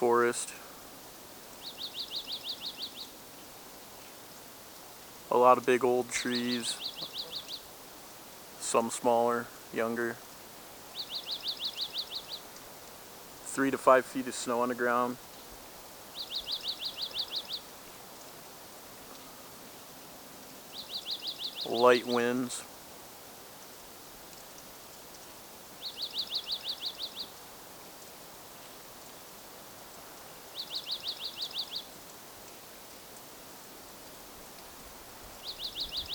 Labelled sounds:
Dark-eyed Junco (Junco hyemalis)
- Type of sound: song